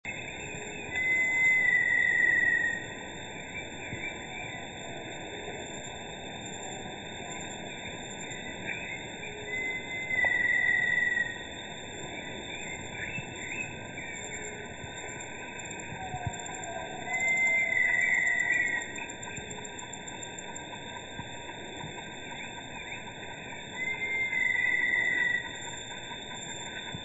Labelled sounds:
Little Tinamou (Crypturellus soui)
- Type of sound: song
- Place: Rio Doce State Park, Minas Gerais, Brazil
- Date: 1997-09-20